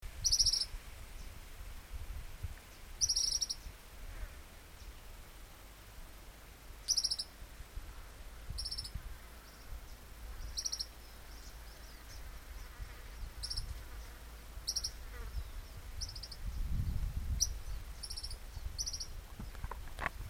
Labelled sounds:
Common Tody-Flycatcher (Todirostrum cinereum)
- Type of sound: song
- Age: juvenile
- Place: El Zamorano, San Antonio de Oriente, Departamento de Francisco Morazán, Honduras
- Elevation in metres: 750
- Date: 2017-09-10 10:30
- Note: Recorded from a distance of under 4 meters. Two juveniles and their parents were in a small guayaba tree at the side of the road, within cattle pastures. A separate cut of the same bird was uploaded to eBird/Macaulay library